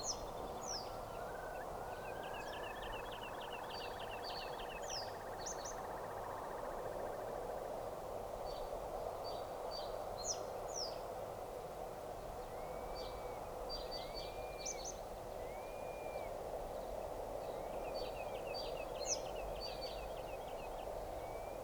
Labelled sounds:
Common Reed Bunting (Emberiza schoeniclus)
- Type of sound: song